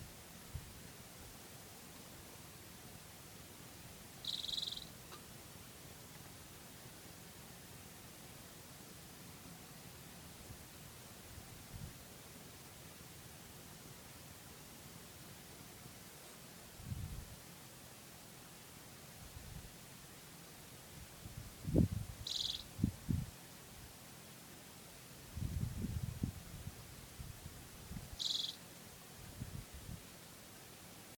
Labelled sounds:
Wedge-tailed Eagle (Aquila audax)
- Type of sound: alarm call